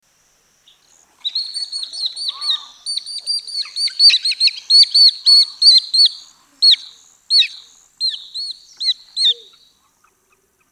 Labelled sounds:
Wood Sandpiper (Tringa glareola)
- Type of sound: call
- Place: Bilen Lodge, Ethiopia
- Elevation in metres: 800
- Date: 2014-12-22 17:00
- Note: calls from a bird flushing from the edge of a large marsh